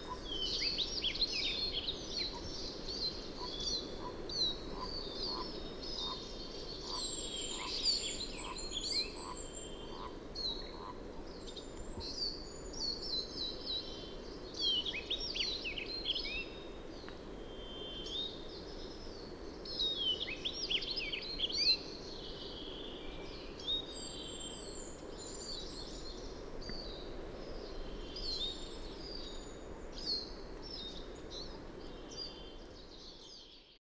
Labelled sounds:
Rustic Bunting (Emberiza rustica)
- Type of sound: song